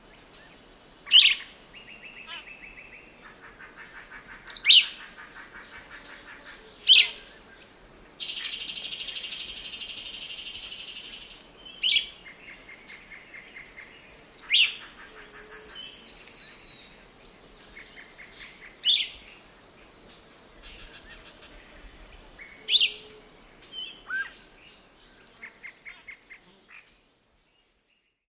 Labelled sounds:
Yellow-green Vireo (Vireo flavoviridis)
- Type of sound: song